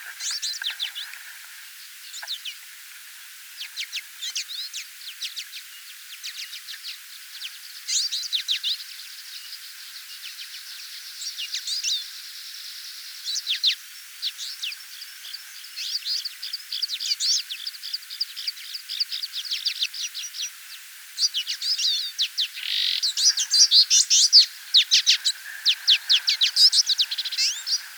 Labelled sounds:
Twite (Linaria flavirostris)
- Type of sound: call, song
- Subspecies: brevirostris
- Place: Mtskheta-Mtianeti, Georgia
- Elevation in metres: 2600
- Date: 2019-06-03 08:00
- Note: song of one male and calls of birds of a small flock